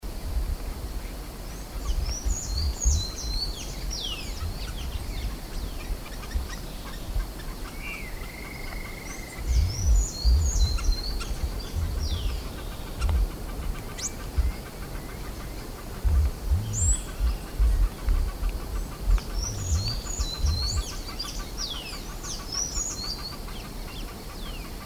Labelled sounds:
Golden-chevroned Tanager (Thraupis ornata)
- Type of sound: song
- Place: Parque Nacional Itatiaia (Hotel Simon), Rio de Janeiro, Brazil
- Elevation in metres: 1080
- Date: 2004-02-22